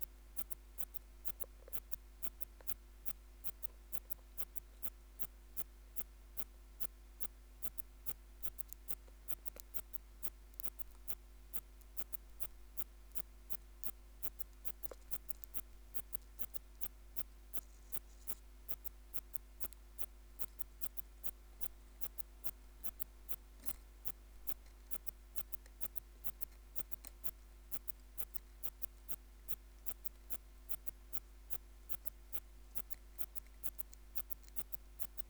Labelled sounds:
Sickle-bearing Bush-cricket (Phaneroptera falcata)